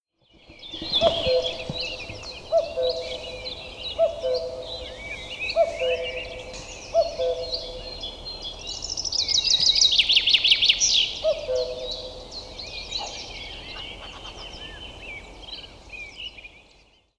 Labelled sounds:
Common Cuckoo (Cuculus canorus)
- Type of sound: song
- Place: Bocchigliero, Province of Cosenza, Calabria, Italy
- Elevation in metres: 1000
- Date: 2023-05-08 10:31